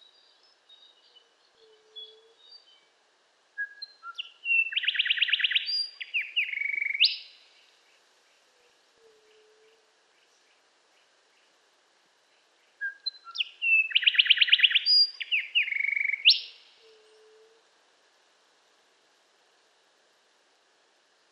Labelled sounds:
Sinaloa Wren (Thryophilus sinaloa)
- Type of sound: song